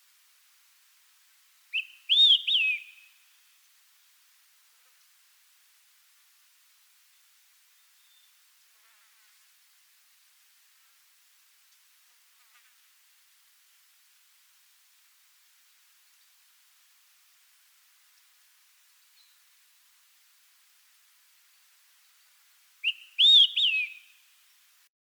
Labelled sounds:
Olive-sided Flycatcher (Contopus cooperi)
- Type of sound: song